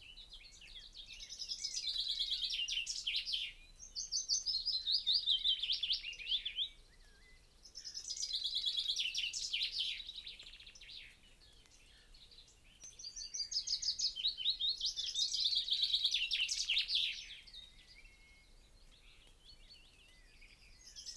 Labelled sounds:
Common Chaffinch (Fringilla coelebs)
- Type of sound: song